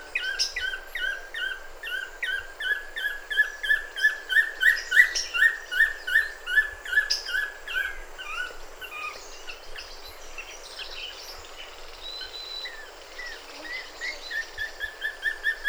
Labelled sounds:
Buff-throated Woodcreeper (Xiphorhynchus guttatus)
- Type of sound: canto